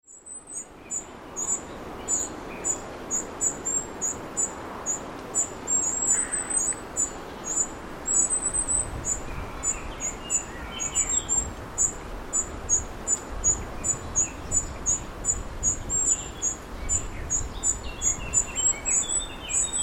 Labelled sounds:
Common Firecrest (Regulus ignicapilla)
- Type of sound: call
- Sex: female, male
- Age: adult, juvenile
- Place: Enseada de Espiñeiro, Arousa, Pontevedra, Galicia, Spain
- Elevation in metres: 0
- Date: 2021-07-10 10:00
- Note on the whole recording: Contact calls between a group of three firecrest